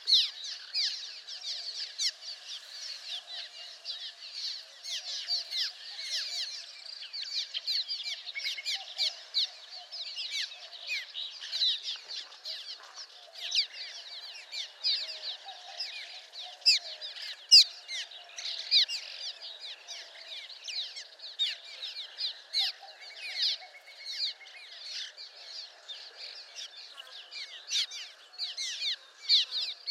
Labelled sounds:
American Cliff Swallow (Petrochelidon pyrrhonota)
- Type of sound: call